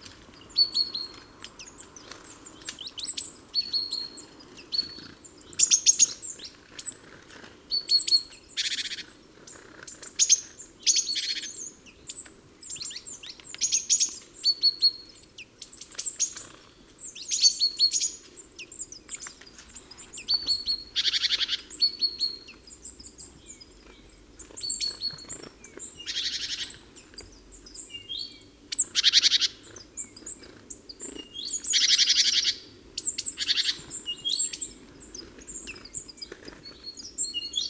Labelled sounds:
Great Tit (Parus major)
- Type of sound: lekking/play